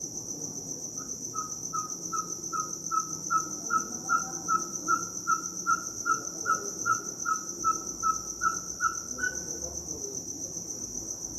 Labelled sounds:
Ferruginous Pygmy Owl (Glaucidium brasilianum)
- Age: adult
- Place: Esperanza, Departamento Las Colonias, Santa Fe, Argentina
- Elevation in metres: 40
- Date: 2021-02-10 23:00